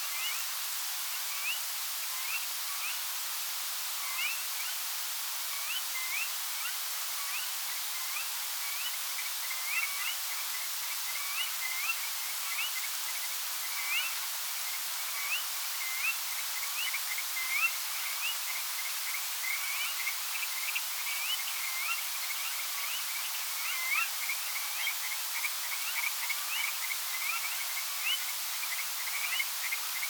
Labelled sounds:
Sora (Porzana carolina)
- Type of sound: call
- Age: adult
- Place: Klamath Marsh National Wildlife Refuge, Oregon, United States
- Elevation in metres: 1400
- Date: 2021-05-31 21:35